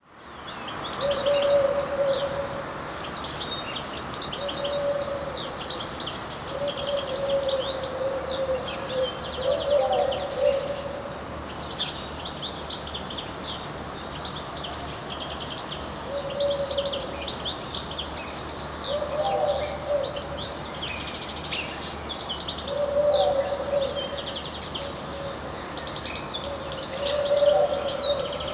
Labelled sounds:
Eurasian Collared Dove (Streptopelia decaocto)
- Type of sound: song
- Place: Santa Maria, Mato Santo Espírito(near Tavira), Tavira, Faro, Portugal
- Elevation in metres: 30
- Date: 2020-04-08 08:01